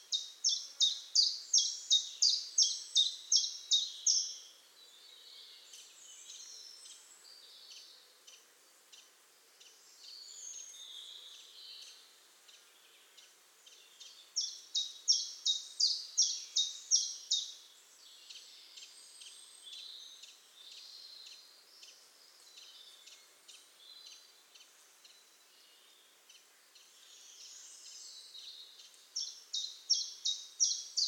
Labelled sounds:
Common Chiffchaff (Phylloscopus collybita)
- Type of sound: song